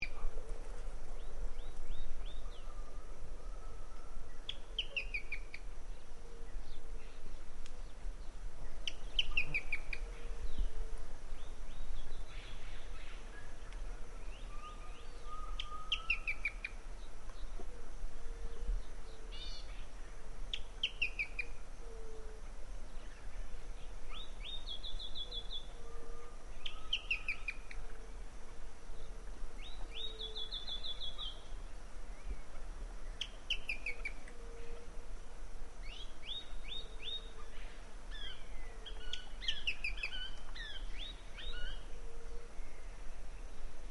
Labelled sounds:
Pearly-vented Tody-Tyrant (Hemitriccus margaritaceiventer)
- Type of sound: song
- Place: Pantanal Wildlife Center, MT, Brazil
- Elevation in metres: 110
- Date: 2011-09-01 17:12
- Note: Typical, natural song. Habitat is tropical deciduous woodland in dry season